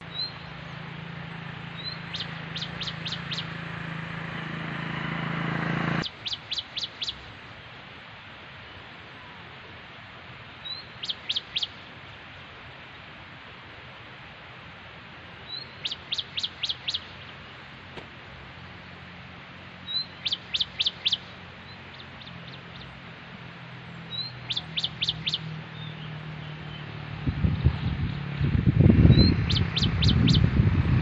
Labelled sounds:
Cinnamon Bracken Warbler (Bradypterus cinnamomeus)
- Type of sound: song
- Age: adult
- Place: Rongai, Rombo, Kilimanjaro Region, Tanzania
- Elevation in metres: 2000
- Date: 2021-03-07 11:52